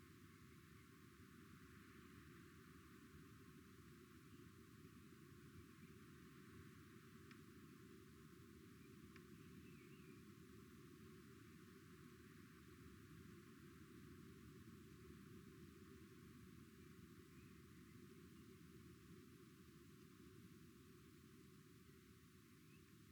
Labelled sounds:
Common Blackbird (Turdus merula)
- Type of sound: dawn song